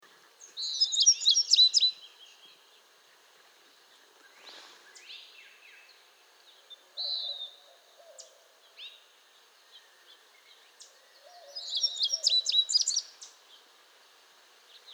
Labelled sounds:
Indigo Bunting (Passerina cyanea)
- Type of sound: song
- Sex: male
- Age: adult
- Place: Leslie Canyon National Wildlife Refuge, Cochise County, Arizona, United States
- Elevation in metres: 1400
- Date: 2022-06-11 06:07
- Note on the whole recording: adult male singing from an exposed perch 15 m up on dead branches on top of an Ash tree; scarce local breeder here; better after 1:17